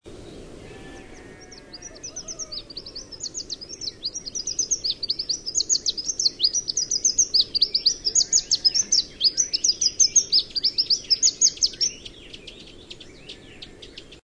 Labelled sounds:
Spectacled Whitestart (Myioborus melanocephalus)
- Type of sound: song
- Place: Chucho Acha, Peru
- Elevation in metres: 3050
- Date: 2007-05-28
- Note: a pattern of about 15 notes repeated